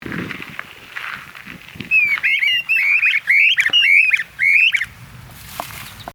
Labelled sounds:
Streamer-tailed Tyrant (Gubernetes yetapa)
- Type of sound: song
- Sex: female, male
- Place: Sapucaia, Rio de Janeiro, Brazil
- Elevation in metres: 320
- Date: 2017-08-28 14:30
- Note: Pair about 20ft away in top of leafless tree on denuded hillside, aggressively displaying in response to playback, flapping and raising wings and raising tail streamers. Habitat was sparsely vegetated grazing land